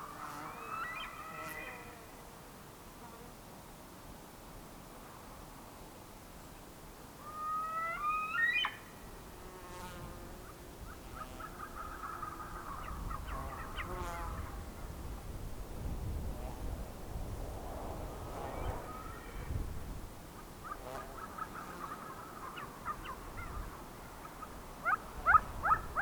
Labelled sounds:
Tibetan Snowcock (Tetraogallus tibetanus)
- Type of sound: call